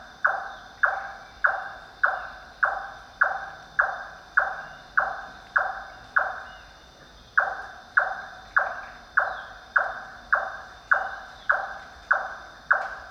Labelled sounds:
Large-tailed Nightjar (Caprimulgus macrurus)
- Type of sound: song